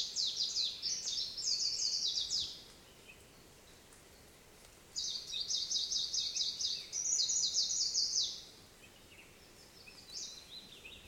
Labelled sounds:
Greenish Warbler (Phylloscopus trochiloides)
- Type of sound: song